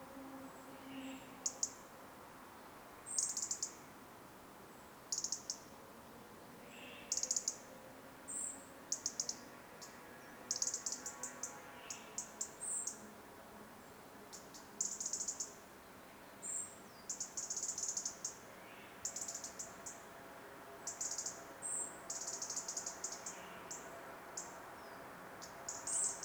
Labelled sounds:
European Robin (Erithacus rubecula)
- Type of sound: alarm call, call
- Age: adult, juvenile
- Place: Gmina Rydzyna (near Nowa Wieś), Leszno County, Greater Poland Voivodeship, Poland
- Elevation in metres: 120
- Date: 2023-07-26 16:45
- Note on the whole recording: Coniferous forest with dense undergrowth. 3 birds (1 adult and very likely 2 juveniles). No edit